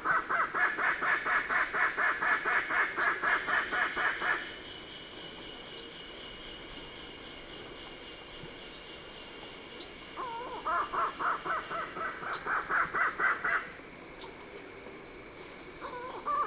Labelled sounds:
Invisible Rail (Habroptila wallacii)
- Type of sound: song